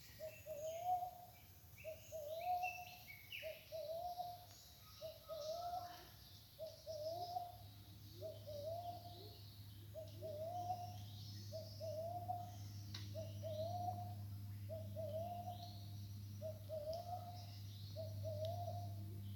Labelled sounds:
Brown Cuckoo-Dove (Macropygia phasianella)
- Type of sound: call
- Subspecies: quinkan
- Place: Black Mountain Road, Kuranda, Australia
- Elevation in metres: 340
- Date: 2019-12-31 06:50